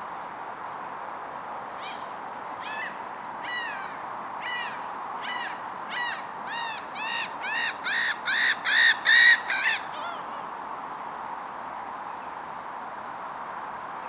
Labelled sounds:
Black-headed Gull (Chroicocephalus ridibundus)